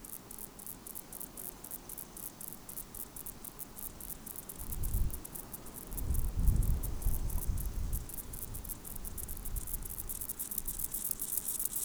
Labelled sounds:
Chorthippus apricarius
- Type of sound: courtship song